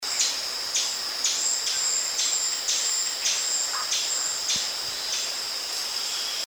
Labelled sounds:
Fiery Topaz (Topaza pyra)
- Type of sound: call
- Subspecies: pyra
- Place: Mitú Cachiveira, Mitú, Colombia
- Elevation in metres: 190
- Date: 2014-02-20